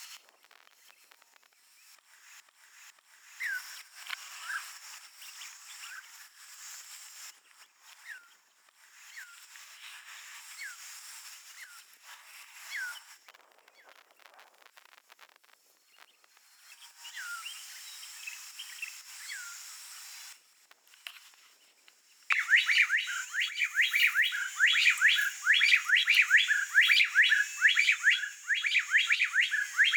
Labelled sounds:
Stone Partridge (Ptilopachus petrosus)
- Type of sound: call
- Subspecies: petrosus
- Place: Shai Hills Resource Reserve, Ghana
- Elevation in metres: 80
- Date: 2018-04-24 08:00
- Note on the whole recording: Two individuals moving in bushes about 5 meters distant, calling softly, then moving into rocky ravine and calling more loudly before moving quietly away